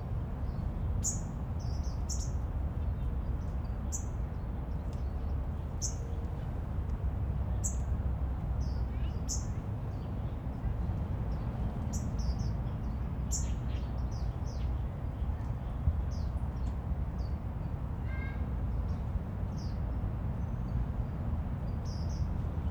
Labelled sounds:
Arctic Warbler (Phylloscopus borealis)
- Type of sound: call